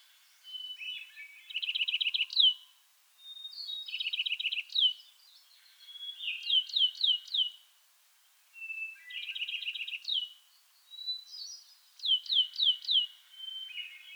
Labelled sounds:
Olive Warbler (Peucedramus taeniatus)
- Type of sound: dawn song